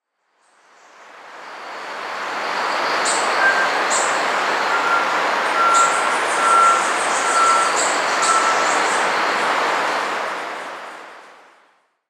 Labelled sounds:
Solitary Tinamou (Tinamus solitarius)
- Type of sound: song
- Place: Guarau, Peruibe, Sao Paulo, Brazil
- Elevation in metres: 80
- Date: 2023-04-25 07:11
- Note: Natural song with slight high pass filter for surf noise